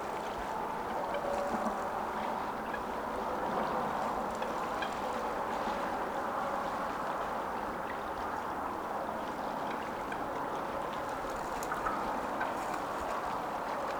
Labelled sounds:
American Coot (Fulica americana)
- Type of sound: call